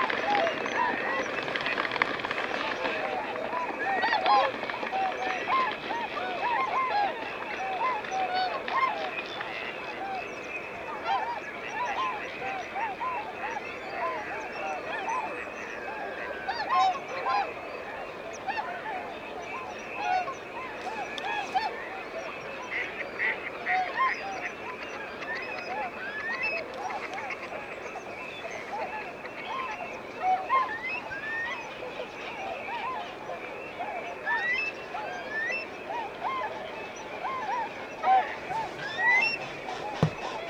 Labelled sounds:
Tundra Swan (Cygnus columbianus)